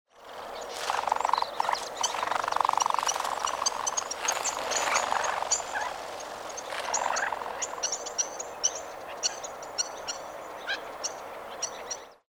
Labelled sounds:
Gambel's Quail (Callipepla gambelii)
- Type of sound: flight call
- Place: Henderson Bird Viewing Preserve, Henderson, Nevada, United States
- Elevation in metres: 500
- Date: 2013-02-09 07:15